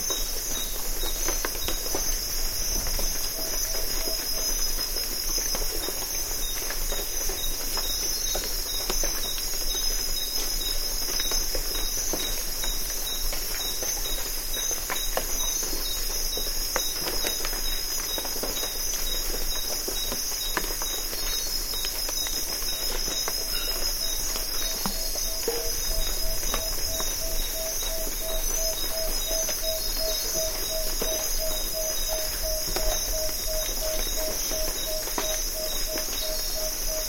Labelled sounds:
Tawny-bellied Screech Owl (Megascops watsonii)
- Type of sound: song